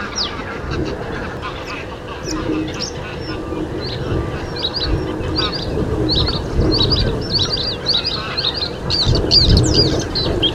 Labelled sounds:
Bluethroat (Luscinia svecica)
- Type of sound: call